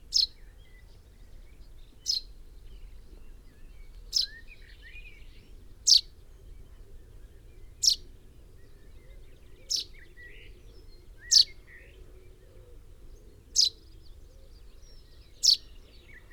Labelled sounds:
Common Chaffinch (Fringilla coelebs)
- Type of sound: call
- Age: juvenile
- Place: Ryedale District (near Helperthorpe), North Yorkshire, England, United Kingdom
- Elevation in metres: 80
- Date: 2013-06-01 05:25